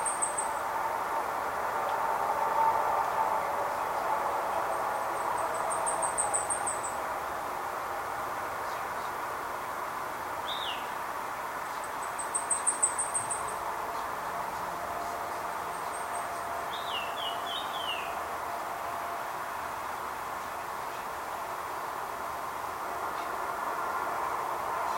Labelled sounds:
Blackpoll Warbler (Setophaga striata)
- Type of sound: song